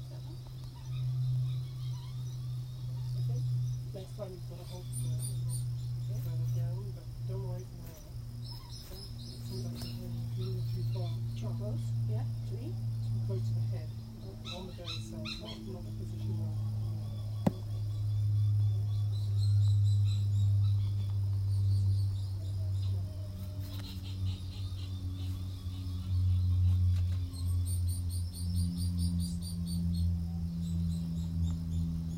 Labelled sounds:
White-necked Petrel (Pterodroma cervicalis)
- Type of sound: call